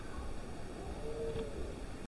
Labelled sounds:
Polynesian Imperial Pigeon (Ducula aurorae)
- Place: Rangiroa, Îles Tuamotu, Îles Tuamotu-Gambier, France
- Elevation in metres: 60
- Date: 2022-03-22 06:52
- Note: Apologies for the rotten quality. Recorded with a cell phone and a tiny portable microphone. Unfortunately my regular recording app no longer worked, so I used the built-in voice recorder app. Therefore file quality would be low even not accounting for lack of proper equipment and skill on the part of the recordist. Note that the location is not exact. It is possible that this recording contains the call of more than 1 individual. This may be the same bird or birds as my other recordings from approximately the same location and time. The bird species was seen in the area at the time, but direct visual contact with the bird(s) being recorded was absent during the period of recording. Closer visualize encounters were had with this species the prior afternoon (but audio wasn't recorded!), so I was familiar with the call/song